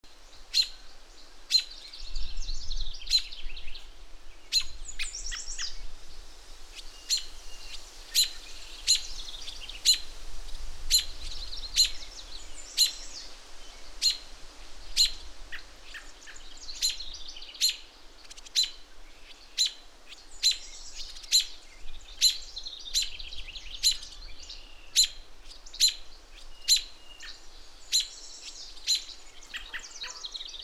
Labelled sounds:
American Robin (Turdus migratorius)
- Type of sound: call
- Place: 3 km south of Fishing Lake, SK, Canada
- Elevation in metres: 3
- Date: 2013-06-04 08:31